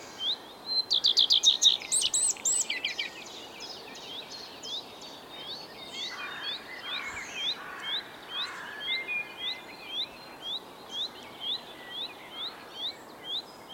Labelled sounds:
Common Redstart (Phoenicurus phoenicurus)
- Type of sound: call, song
- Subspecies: phoenicurus
- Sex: male
- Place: Riehen, Basel-Stadt, Basel-Stadt, Switzerland
- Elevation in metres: 360
- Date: 2021-04-29 06:05